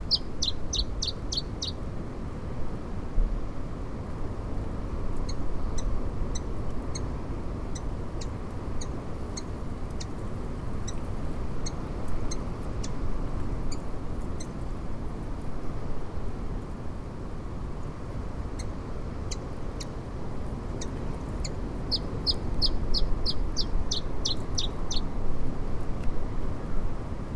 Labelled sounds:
Canary Islands Chiffchaff (Phylloscopus canariensis)
- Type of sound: call, song
- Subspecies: canariensis
- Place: Coast of Bajamar (La Laguna), Tenerife, Canary Islands, Spain
- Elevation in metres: 60
- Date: 2024-04-30 19:30